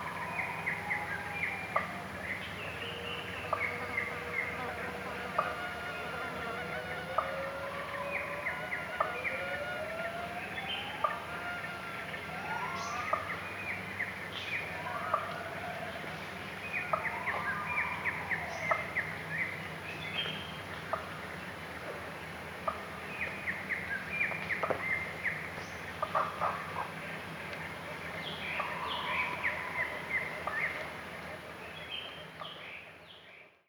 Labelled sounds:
Red-billed Malkoha (Zanclostomus javanicus)